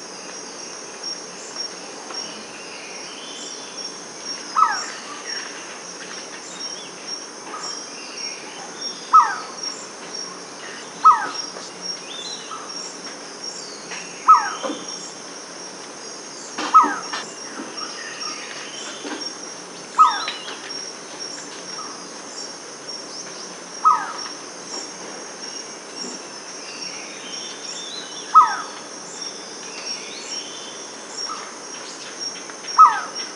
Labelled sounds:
Bornean Banded Pitta (Hydrornis schwaneri)
- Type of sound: song